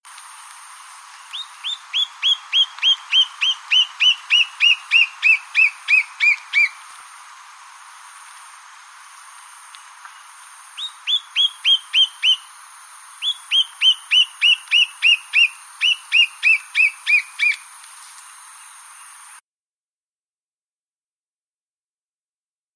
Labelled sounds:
White-flanked Antwren (Myrmotherula axillaris)
- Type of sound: song
- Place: Calle Maipo Trail, Cerro Azul, Panama
- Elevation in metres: 800
- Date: 2015-05-10 14:00
- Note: PCM-m10 internal mics 1k hi-pass filter